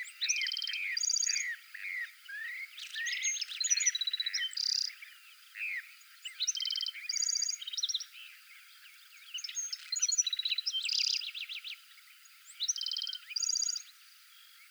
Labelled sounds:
Black-throated Sparrow (Amphispiza bilineata)
- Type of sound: song